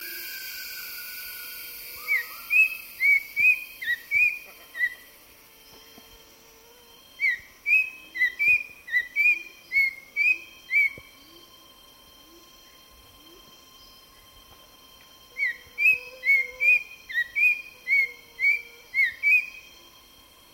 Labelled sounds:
Olive Flyrobin (Kempiella flavovirescens)
- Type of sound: song
- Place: Tangguh, West Papua, Indonesia
- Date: 2002-03-30 10:35